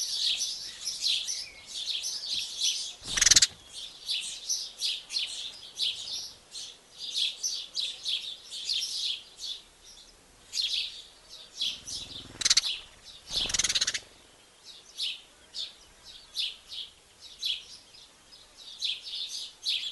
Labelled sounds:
House Sparrow (Passer domesticus)